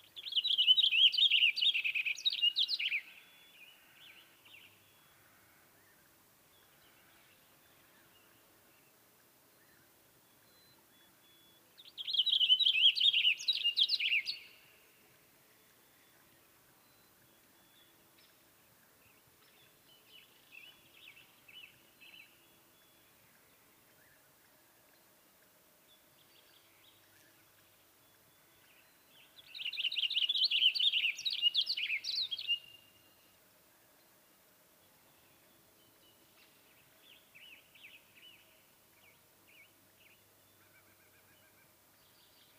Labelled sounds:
Cassin's Finch (Haemorhous cassinii)
- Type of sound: song